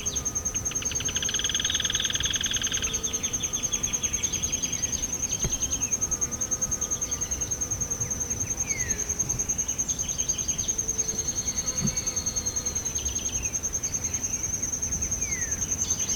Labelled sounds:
Yellow-chinned Spinetail (Certhiaxis cinnamomeus)
- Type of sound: song